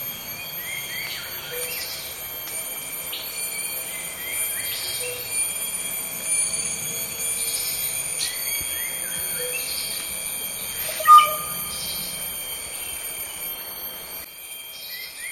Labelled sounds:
Malayan Black Magpie (Platysmurus leucopterus)